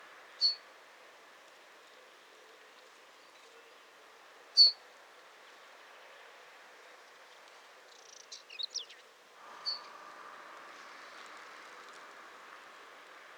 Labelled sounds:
Yellowhammer (Emberiza citrinella)
- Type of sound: aberrant, call, odd buzzy call
- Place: Le Reposoir, Haute-Savoie, Auvergne-Rhône-Alpes, France
- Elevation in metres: 1800
- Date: 2020-06-06 17:00